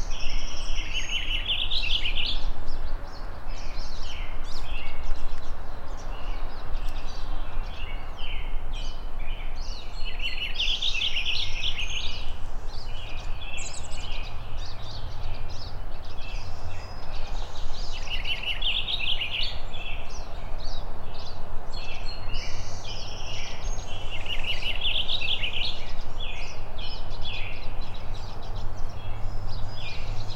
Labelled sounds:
Purple Finch (Haemorhous purpureus)